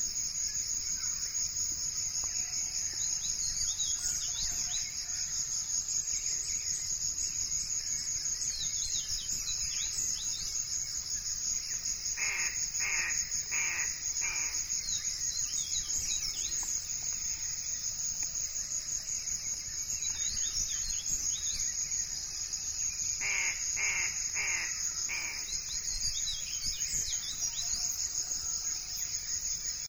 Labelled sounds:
Slender-billed Crow (Corvus enca)
- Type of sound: call